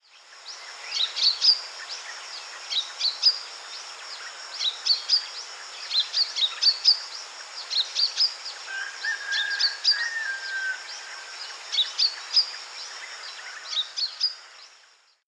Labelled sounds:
Brown-throated Sunbird (Anthreptes malacensis)
- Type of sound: song
- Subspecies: bornensis
- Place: Sabah Tea Gardens, Ranau, Sabah, Malaysia
- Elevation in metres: 460
- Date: 2017-12-28 09:07